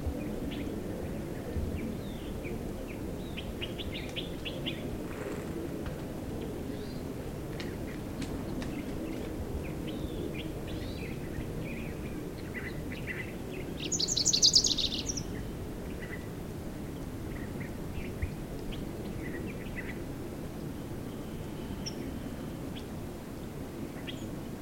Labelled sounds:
Rufous-crowned Sparrow (Aimophila ruficeps)
- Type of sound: song